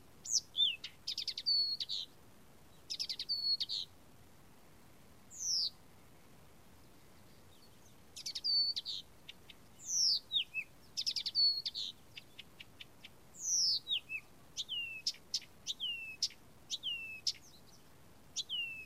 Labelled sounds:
Blyth's Reed Warbler (Acrocephalus dumetorum)
- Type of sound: song